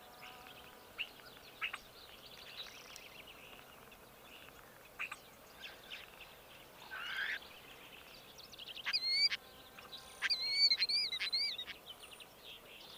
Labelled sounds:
Common Starling (Sturnus vulgaris)
- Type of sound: song